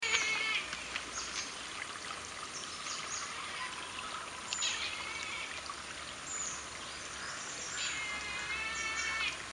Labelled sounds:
Brahminy Kite (Haliastur indus)
- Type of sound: call
- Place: Navelim Wetlands, North Goa, Goa, India
- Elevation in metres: 10
- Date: 2014-12-15 09:00
- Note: Was the recording modified significantly? No. Habitat: Wetland Behavior: Call made while foraging